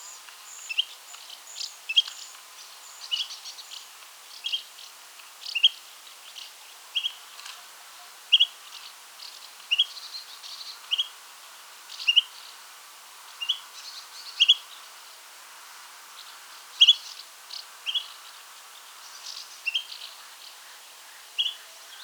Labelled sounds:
Booted Eagle (Hieraaetus pennatus)
- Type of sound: alarm call, call, flight call
- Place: Parque Nacional de Monfragüe (near Torrejón el Rubio), Cáceres, Extremadura, Spain
- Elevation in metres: 260
- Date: 2018-07-01 07:00